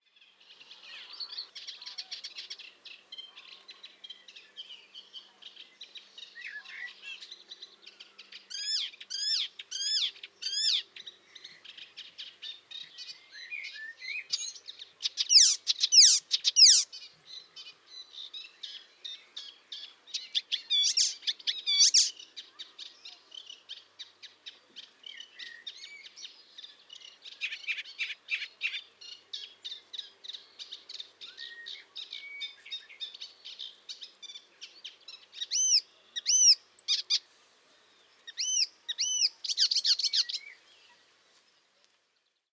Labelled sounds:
Icterine Warbler (Hippolais icterina)
- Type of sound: song
- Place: Groede, Sluis, Zeeland, Netherlands
- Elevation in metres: 0
- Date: 2021-05-13 14:27